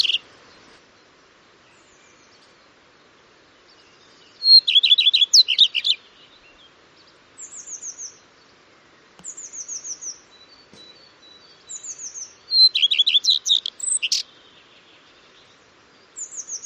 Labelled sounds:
Common Redstart (Phoenicurus phoenicurus)
- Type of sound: song
- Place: Sarcenas, Isère, Rhône-Alpes, France
- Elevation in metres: 1100
- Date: 2015-05-08 16:00